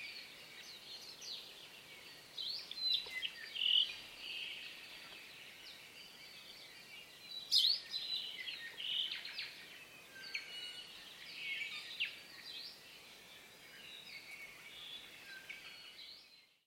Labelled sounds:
Hawaii Akepa (Loxops coccineus)
- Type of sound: call